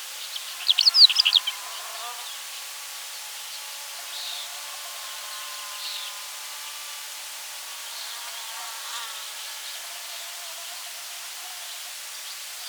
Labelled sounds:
Thekla's Lark (Galerida theklae)